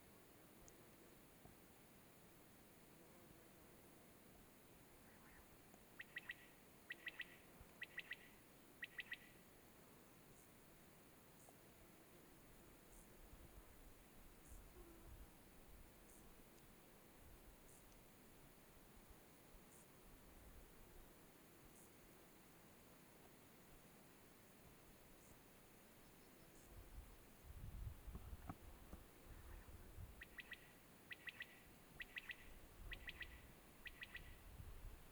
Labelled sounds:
Common Quail (Coturnix coturnix)
- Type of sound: song
- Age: adult
- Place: Medno, Brescki rajon, Brest Region, Belarus
- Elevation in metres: 160
- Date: 2020-07-16 12:05